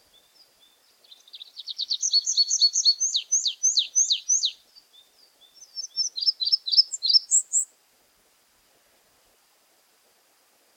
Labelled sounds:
Semicollared Flycatcher (Ficedula semitorquata)
- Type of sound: song